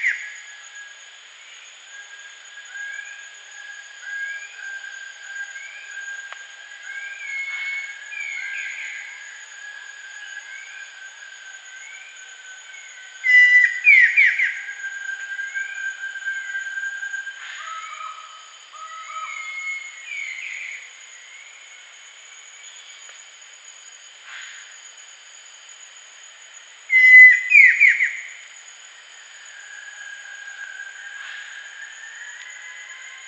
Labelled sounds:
Hook-billed Kingfisher (Melidora macrorrhina)
- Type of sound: song